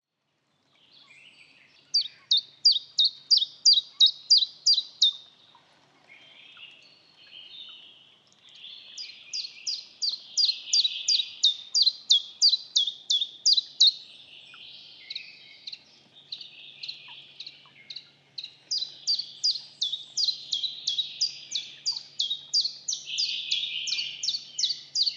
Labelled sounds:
Common Chiffchaff (Phylloscopus collybita)
- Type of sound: song
- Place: Kråkenvägen, Nordmaling Municipality, Västerbotten County, Sweden
- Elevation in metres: 10
- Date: 2023-05-08 10:00